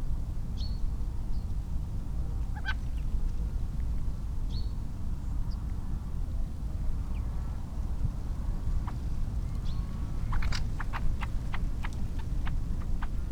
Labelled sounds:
Fieldfare (Turdus pilaris)